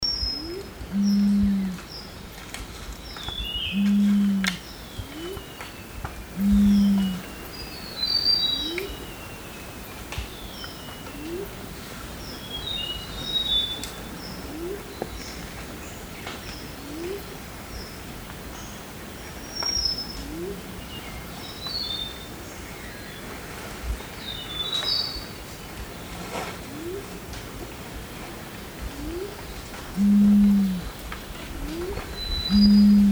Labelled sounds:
Sombre Pigeon (Cryptophaps poecilorrhoa)
- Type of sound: song
- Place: Sulawesi, Lore Lindu, mid levels, Anaso Trail, North Lore, Poso, Indonesia
- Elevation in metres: 2100
- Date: 2014-08-14 06:47
- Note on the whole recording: One of a pair, calling only 15-20m away. The call is very deep, but not particularly loud